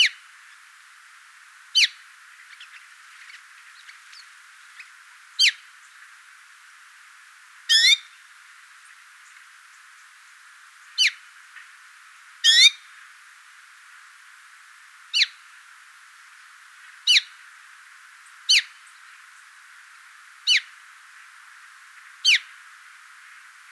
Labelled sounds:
Austral Blackbird (Curaeus curaeus)
- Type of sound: alarm call
- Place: El Rodado (San Gabriel), Cordillera, Región Metropolitana, Chile
- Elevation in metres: 1300
- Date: 2015-09-26 17:00
- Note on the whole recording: The bird was perched on the top of a tree